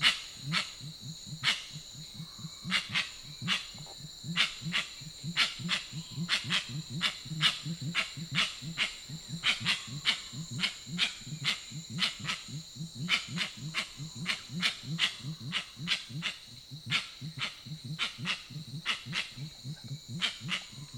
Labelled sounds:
Grey-winged Trumpeter (Psophia crepitans)